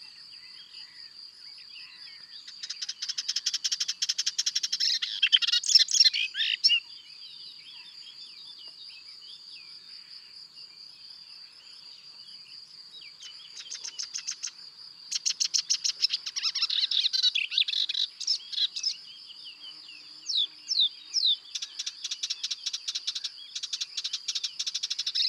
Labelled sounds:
Melodious Warbler (Hippolais polyglotta)
- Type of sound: song